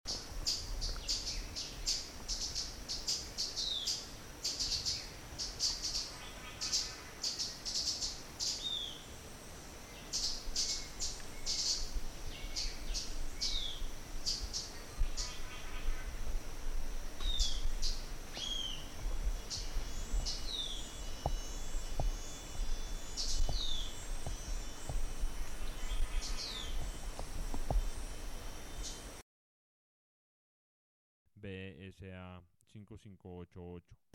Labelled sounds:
Black-throated Antbird (Myrmophylax atrothorax)
- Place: PNN Chiribiquete, cunaré- Amú, Colombia
- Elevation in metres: 350
- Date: 2001-01-02